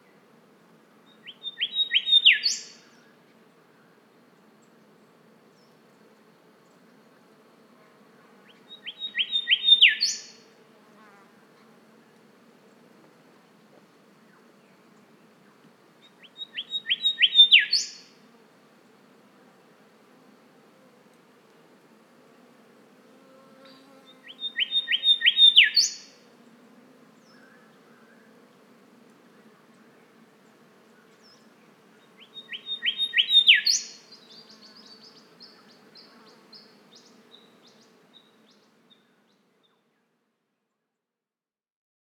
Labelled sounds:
Australian Golden Whistler (Pachycephala pectoralis)
- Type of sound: song